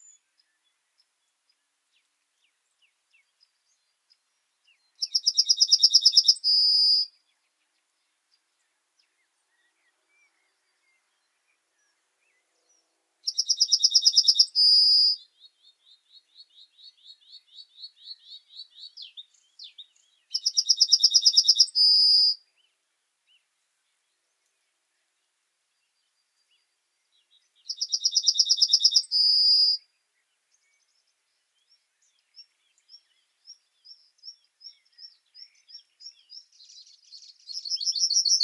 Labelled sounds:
Yellowhammer (Emberiza citrinella)
- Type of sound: song